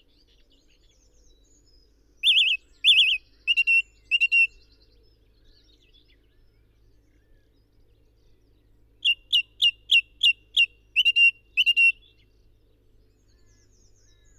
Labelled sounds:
Song Thrush (Turdus philomelos)
- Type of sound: song